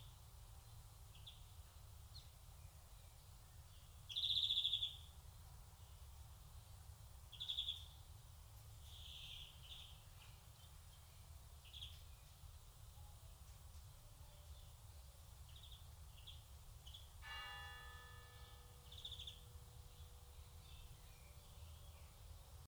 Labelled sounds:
European Greenfinch (Chloris chloris)
- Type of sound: song